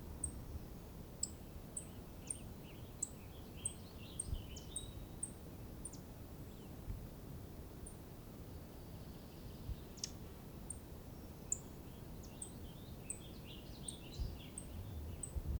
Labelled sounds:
Lincoln's Sparrow (Melospiza lincolnii)
- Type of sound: call
- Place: Logging Creek Area GNP, Flathead County, Montana, United States
- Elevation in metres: 1000
- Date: 2016-06-18 13:24